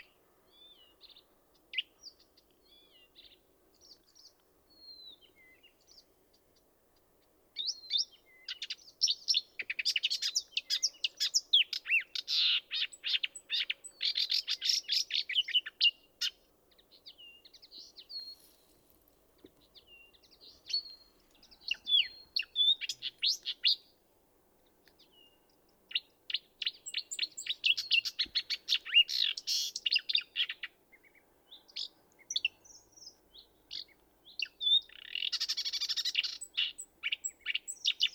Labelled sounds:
Marsh Warbler (Acrocephalus palustris)
- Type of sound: song